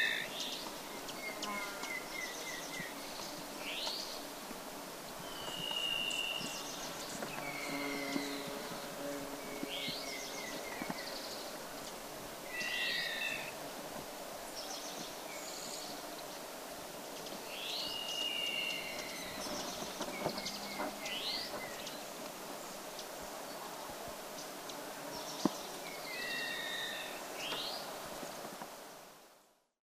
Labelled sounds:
Ocellated Quail (Cyrtonyx ocellatus)
- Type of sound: call